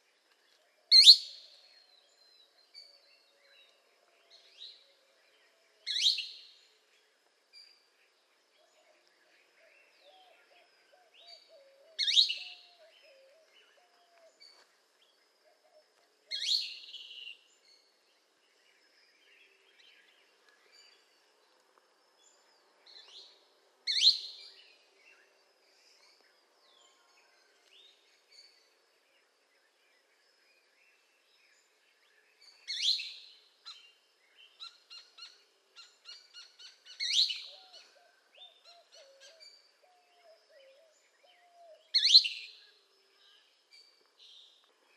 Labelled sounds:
Thick-billed Kingbird (Tyrannus crassirostris)
- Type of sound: call